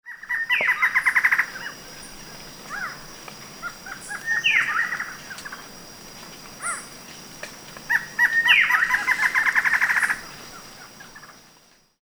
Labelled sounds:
Sooretama Slaty Antshrike (Thamnophilus ambiguus)
- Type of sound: canto
- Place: RPPN Estação Veracel, Porto Seguro-BA, Bahia, Brazil
- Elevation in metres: 80
- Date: 2017-07-06 08:10
- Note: remarks:Fêmea adulta; habitat:Mata Atlântica - baixada; recorder:Sony PCM-M10; microphone:Sennheiser ME-066; volume setting:6.; weather:Nublado